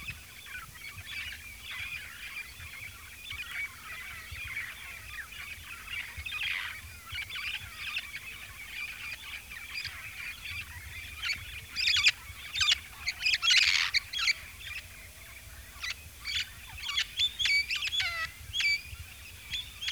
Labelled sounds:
Red-lored Amazon (Amazona autumnalis)
- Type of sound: call